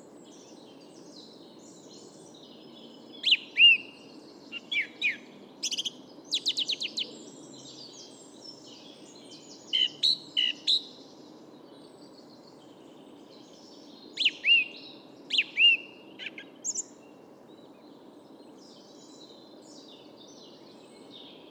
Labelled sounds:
Song Thrush (Turdus philomelos)
- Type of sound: song